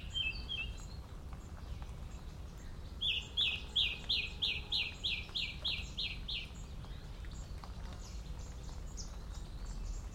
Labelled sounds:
Zappey's Flycatcher (Cyanoptila cumatilis)
- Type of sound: song